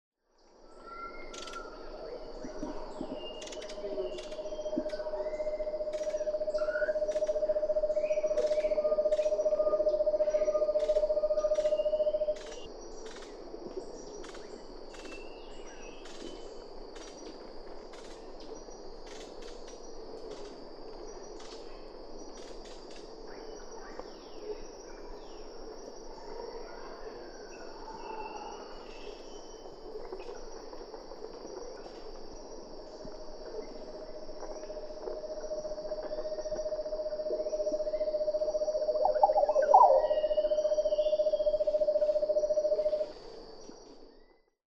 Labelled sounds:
Middle American Screech Owl (Megascops guatemalae)
- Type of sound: song
- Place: PN Tikal, Petén, Guatemala
- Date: 2024-02-19 17:00